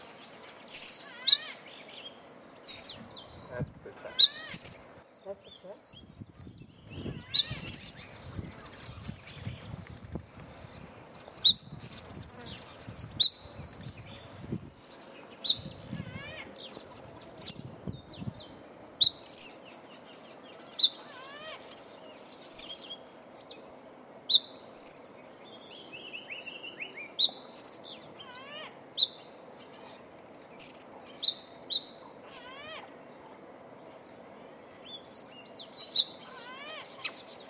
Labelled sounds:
Arnot's Chat (Myrmecocichla arnotti)
- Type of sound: song
- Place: Choma, Southern Province, Zambia
- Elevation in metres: 1200
- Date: 2016-12-15 15:00
- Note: The whistle-like call of the Arnot's Chat from low woodland near a farmhouse